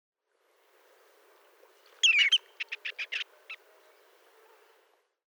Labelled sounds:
Lesser Yellowlegs (Tringa flavipes)
- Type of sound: call
- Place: Biolab Road, Canaveral National Seashore, Brevard County, Florida, United States
- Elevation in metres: 0
- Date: 2013-11-01 11:20